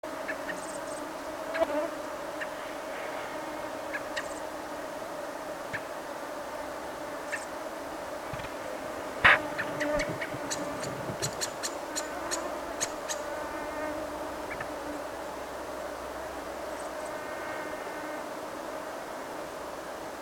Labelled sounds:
Dusky Thrush (Turdus eunomus)
- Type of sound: alarm call, call
- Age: adult, juvenile
- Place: Momskiy Natsional'nyy Ulus, Sakha Republic, Russian Federation
- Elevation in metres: 750
- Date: 2021-07-07 07:00